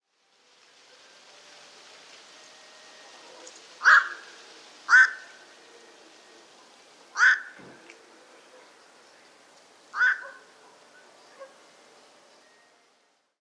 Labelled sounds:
Black-crowned Night Heron (Nycticorax nycticorax)
- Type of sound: nocturnal flight call
- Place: Arrondissement de Chinon (near Savigné-sur-Lathan), Indre-et-Loire, Centre-Val de Loire, France
- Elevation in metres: 90
- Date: 2022-08-09 22:00